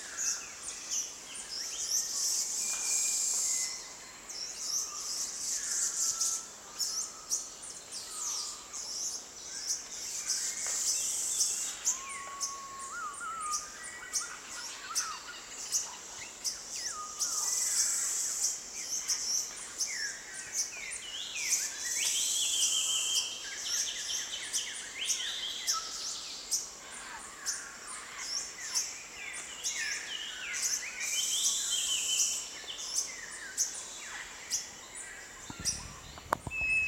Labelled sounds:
Principe Weaver (Ploceus princeps)
- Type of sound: song